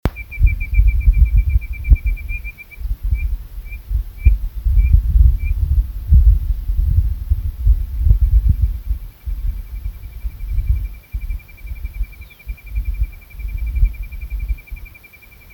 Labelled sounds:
Darwin's Nothura (Nothura darwinii)
- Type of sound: song
- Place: Curahuasi, Abancay, Apurímac, Peru
- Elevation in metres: 3800
- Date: 2022-03-15 16:30